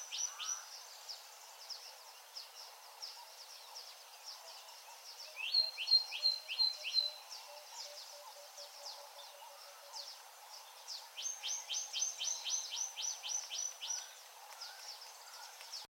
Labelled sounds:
Jameson's Firefinch (Lagonosticta rhodopareia)
- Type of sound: song